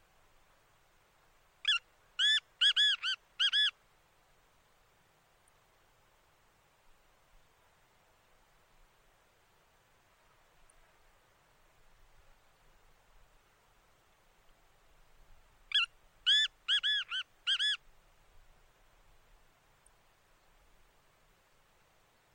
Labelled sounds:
Black Francolin (Francolinus francolinus)